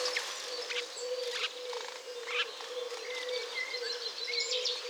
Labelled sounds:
House Sparrow (Passer domesticus)
- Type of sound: flight call
- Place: Davron, Yvelines, Île-de-France, France
- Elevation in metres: 110
- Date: 2020-05-02 07:00